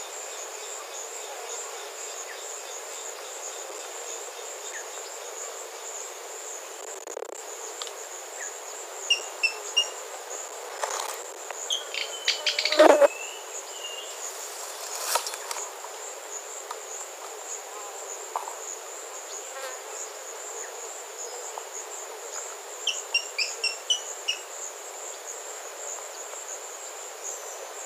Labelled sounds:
Black Manakin (Xenopipo atronitens)
- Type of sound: call